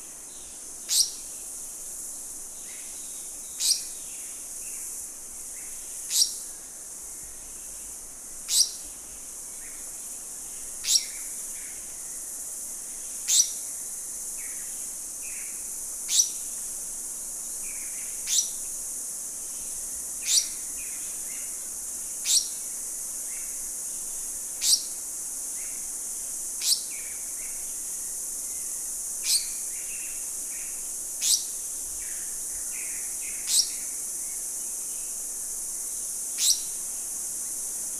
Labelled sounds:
Black-cheeked Gnateater (Conopophaga melanops)
- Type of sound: call